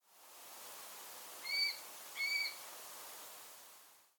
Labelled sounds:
Little Grebe (Tachybaptus ruficollis)
- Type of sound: nocturnal flight call
- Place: Lunteren, Ede, Gelderland, Netherlands
- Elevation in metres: 10
- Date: 2020-03-18 03:00